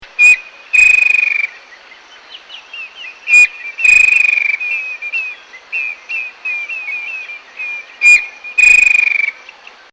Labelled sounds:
Striped Kingfisher (Halcyon chelicuti)
- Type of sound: call
- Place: Akagera Lodge, Rwanda
- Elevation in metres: 1600
- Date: 2010-05-01 10:50